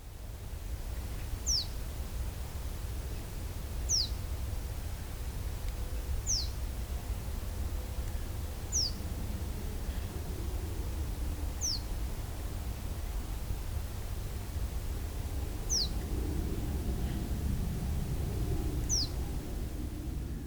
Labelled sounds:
Common Reed Bunting (Emberiza schoeniclus)
- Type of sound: call
- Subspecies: schoeniclus
- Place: Marais de l'Etournel, Pougny, Ain, France
- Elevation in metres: 340
- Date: 2013-12-13 10:30